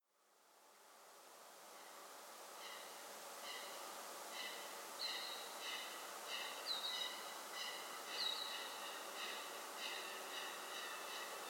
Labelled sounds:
Eurasian Coot (Fulica atra)
- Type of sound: song
- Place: Bekemaheerd, Groningen, Groningen, Netherlands
- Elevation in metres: 0
- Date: 2019-04-01 01:00